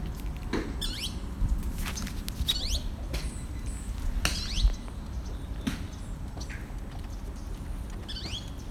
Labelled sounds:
Thick-billed Kingbird (Tyrannus crassirostris)
- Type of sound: call
- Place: Los Angeles, Los Angeles County, California, United States
- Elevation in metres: 160
- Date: 2023-03-05 10:00